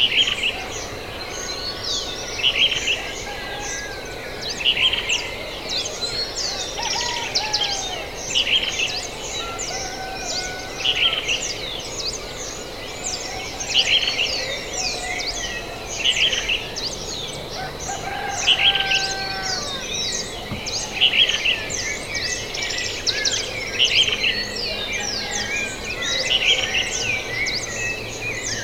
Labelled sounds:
Large Elaenia (Elaenia spectabilis)
- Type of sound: dawn song